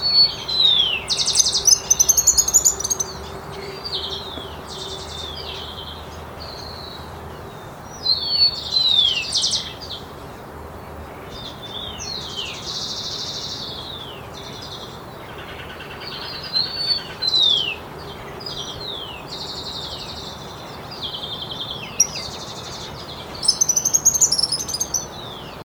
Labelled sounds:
Cattle Tyrant (Machetornis rixosa)
- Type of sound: song